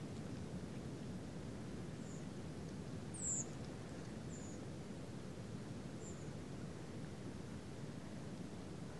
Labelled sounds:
Redwing (Turdus iliacus)
- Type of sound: nocturnal flight call
- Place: Barleycove, County Cork, Ireland
- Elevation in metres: 0
- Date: 2022-11-17 23:00